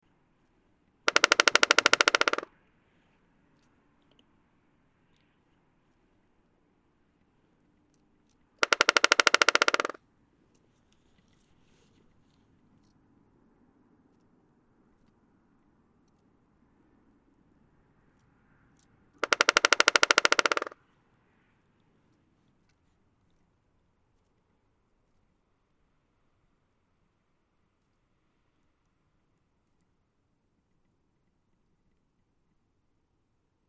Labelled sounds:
American Three-toed Woodpecker (Picoides dorsalis)
- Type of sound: drumming
- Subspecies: dorsalis
- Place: Rabbit Ears Pass, Grand Co., Colorado, United States
- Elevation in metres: 3000
- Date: 2011-05-02 12:00